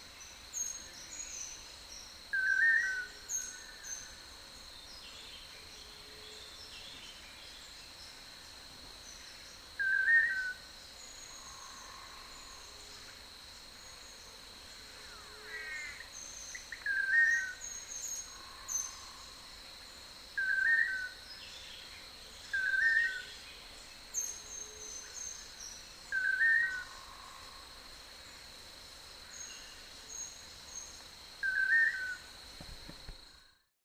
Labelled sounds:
Long-tailed Manakin (Chiroxiphia linearis)
- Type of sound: song